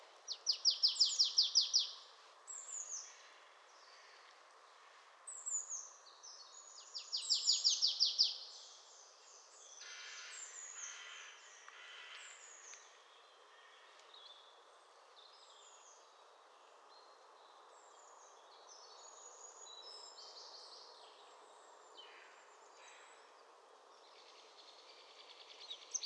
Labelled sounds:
Marsh Tit (Poecile palustris)
- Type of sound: flight call, song
- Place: Ville-d'Avray, Hauts-de-Seine, Île-de-France, France
- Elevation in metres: 130
- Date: 2020-04-05 07:00